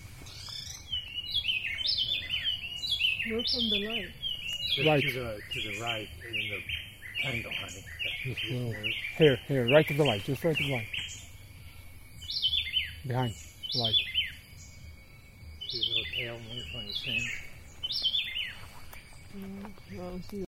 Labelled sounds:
Speckle-breasted Wren (Pheugopedius sclateri)